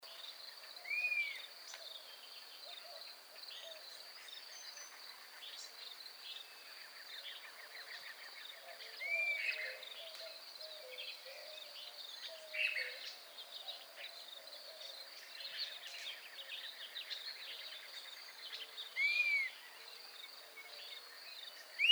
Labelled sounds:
Dusky-capped Flycatcher (Myiarchus tuberculifer)
- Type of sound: call
- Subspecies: olivascens
- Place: Portal, Arizona, United States
- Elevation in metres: 1400
- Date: 2012-06-27 05:37
- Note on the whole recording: variety of calls, including excited interactions, peeur, and, at end, vocalization during a fight between two birds